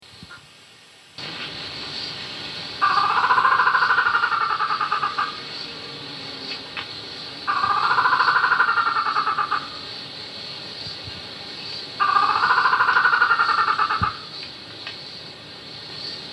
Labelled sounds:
Germain's Peacock-Pheasant (Polyplectron germaini)
- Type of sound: song
- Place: Cat Tien National Park, Cochinchina, Vietnam
- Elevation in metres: 100